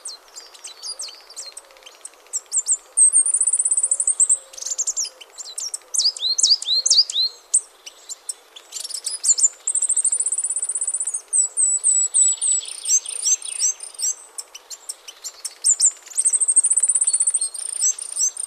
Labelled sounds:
Coal Tit (Periparus ater)
- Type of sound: extended song